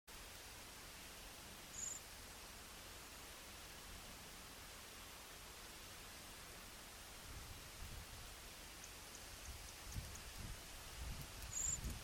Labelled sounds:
Common Blackbird (Turdus merula)
- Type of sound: call
- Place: arroyo algarbe, hinojos, huelva, andalucía, Spain
- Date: 2015-12-10